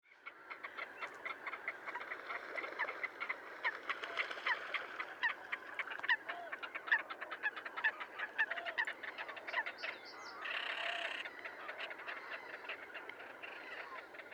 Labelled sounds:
Great Crested Grebe (Podiceps cristatus)
- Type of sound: song
- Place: Hornborgasjön, Västra Götaland, Sweden
- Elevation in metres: 120
- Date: 2017-03-24 06:10